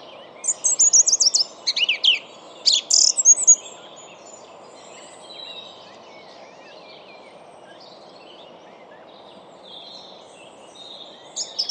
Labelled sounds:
Song Thrush (Turdus philomelos)
- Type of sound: song